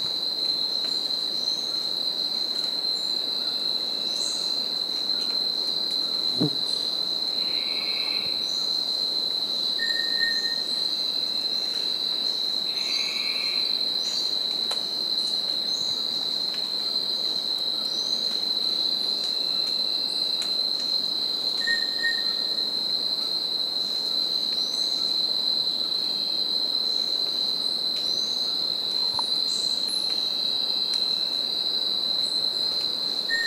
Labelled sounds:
Rufous-breasted Antthrush (Formicarius rufipectus)
- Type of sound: song